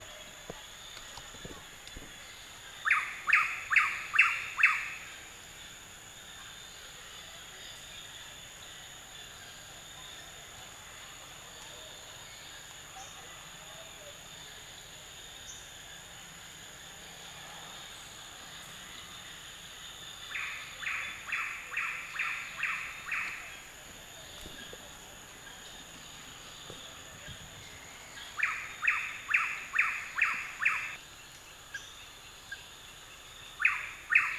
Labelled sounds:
Greater Racket-tailed Drongo (Dicrurus paradiseus)
- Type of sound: call
- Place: eBird hotspot: Angkor Thum, Cambodia
- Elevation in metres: 30
- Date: 2023-08-04 08:30
- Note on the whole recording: Recorded with my ZOOM H5 Handy Recorder and High Pass Filter applied with Audacity. Heard in the forrest next to the dirt road